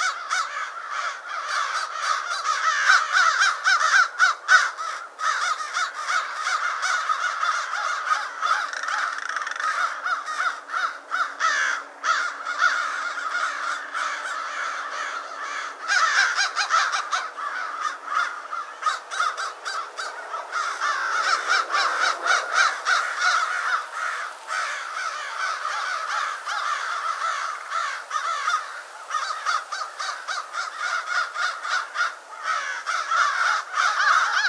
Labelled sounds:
American Crow (Corvus brachyrhynchos)
- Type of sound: call